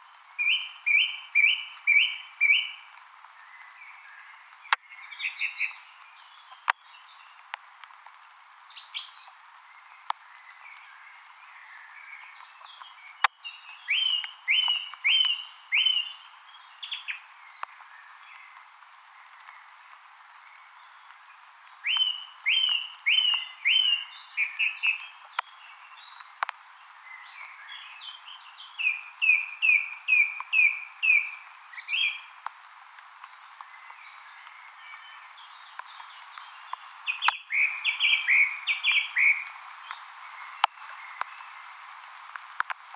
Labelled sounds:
Song Thrush (Turdus philomelos)
- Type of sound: song